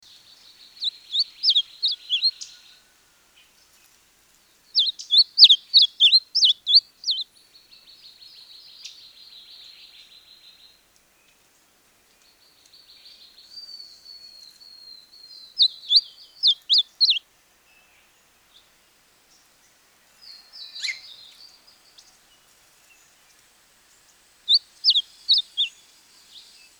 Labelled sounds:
Orange-breasted Bunting (Passerina leclancherii)
- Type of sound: song
- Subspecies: grandior
- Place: Zipolite, Oaxaca, Mexico
- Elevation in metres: 40
- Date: 2013-04-06 07:10
- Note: natural vocalization; song from a bird perched on top of a tall tree in dense thornscrub